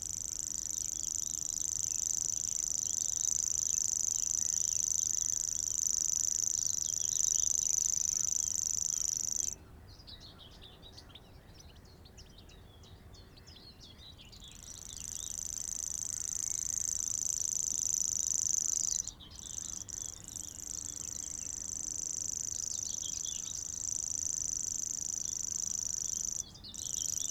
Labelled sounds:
Common Grasshopper Warbler (Locustella naevia)
- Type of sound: song